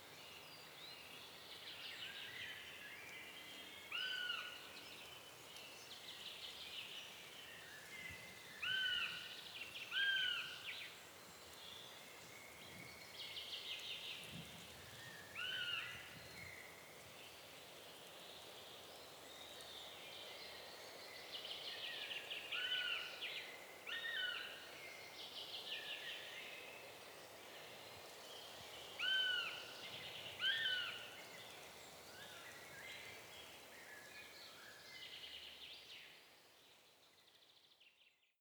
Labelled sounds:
Northern Goshawk (Accipiter gentilis)
- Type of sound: call